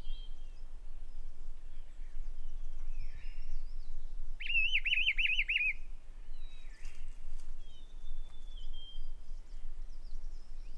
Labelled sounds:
Bar-winged Wren-Babbler (Spelaeornis troglodytoides)
- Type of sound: song